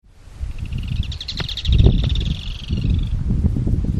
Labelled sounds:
Curve-billed Reedhaunter (Limnornis curvirostris)
- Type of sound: call
- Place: Banhado do Maçarico region, Rio Grande, Rio Grande do Sul, Brazil
- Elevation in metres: 6
- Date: 2011-06-06 14:00
- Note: After playback; in sawgrass - bullrush marsh